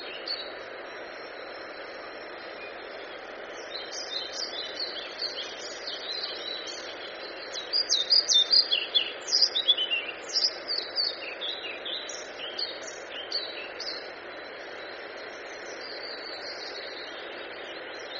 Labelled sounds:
European Pied Flycatcher (Ficedula hypoleuca)
- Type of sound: song